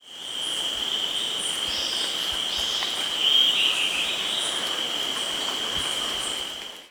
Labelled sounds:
Olivaceous Flatbill (Rhynchocyclus olivaceus)
- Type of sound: song
- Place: Roura, crique Nancibo, French Guiana
- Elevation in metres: 40
- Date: 2021-05-08 11:00